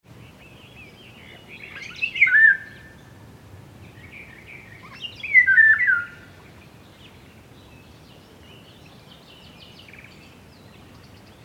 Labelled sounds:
Eurasian Golden Oriole (Oriolus oriolus)
- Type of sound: song
- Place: Azillanet, Hérault, Occitanie, France
- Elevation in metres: 90
- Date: 2017-05-03 08:00
- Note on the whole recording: Sound recording in the garden during spring: Oriole (Loriot) is singing, some others birds around and a few chicken in background. A light wind in the trees in background. Recorded with a MS setup Schoeps CCM41+CCM8 in a Cinela Zephyx windscreen, on a Sound Devies 633 Recorder. Original recording in Wave 96kHz 24bit Recorded on 3rd of May 2017 in the early morning in my garden in South of France